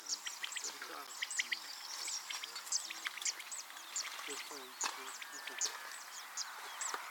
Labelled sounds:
Common Quail (Coturnix coturnix)
- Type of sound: song
- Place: Castro Verde, Castro Verde, Beja District, Portugal
- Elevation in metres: 190
- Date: 2022-04-22